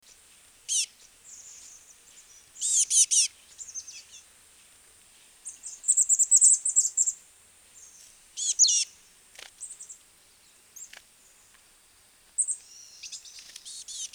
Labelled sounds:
Chestnut-backed Chickadee (Poecile rufescens)
- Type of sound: call
- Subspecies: rufescens
- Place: Mary's Peak, Benton Co., Oregon, United States
- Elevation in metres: 700
- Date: 2013-07-19 08:40
- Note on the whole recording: natural vocalization; calls from several fledglings and associated adults moving low through dense growth in a powerline cut through tall coniferous forest